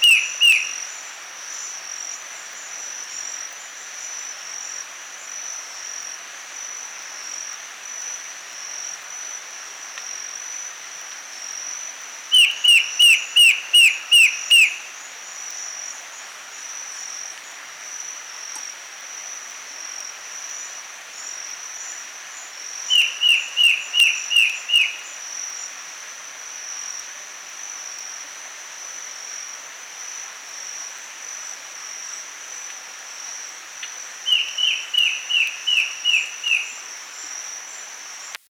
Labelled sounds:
Black-headed Antbird (Percnostola rufifrons)
- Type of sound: song